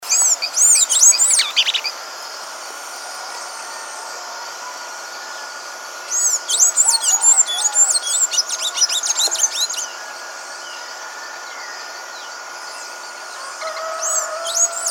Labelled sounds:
Mouse-colored Tyrannulet (Phaeomyias murina)
- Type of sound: dawn song
- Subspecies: wagae
- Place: Iberia, Madre de Dios, Peru
- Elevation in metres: 300
- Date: 2011-11-15 04:55